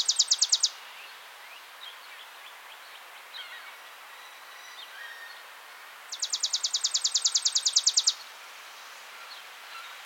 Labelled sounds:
Chipping Sparrow (Spizella passerina)
- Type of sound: song